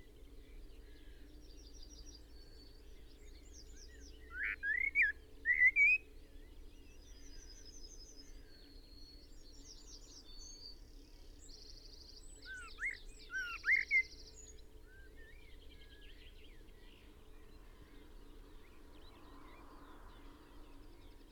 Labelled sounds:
Common Blackbird (Turdus merula)
- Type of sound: song